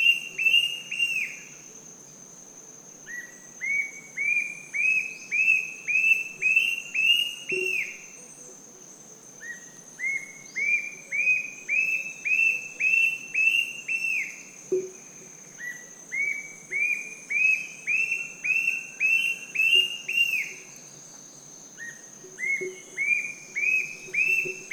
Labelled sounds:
Grey-hooded Attila (Attila rufus)
- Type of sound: song